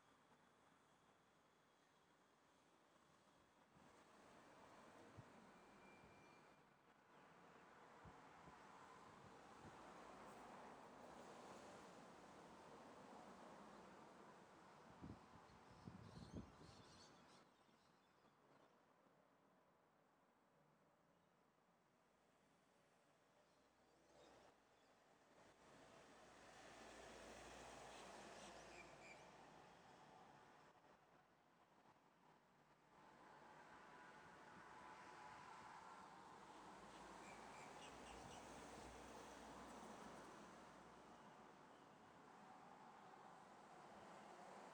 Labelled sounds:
Common Myna (Acridotheres tristis)
- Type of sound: song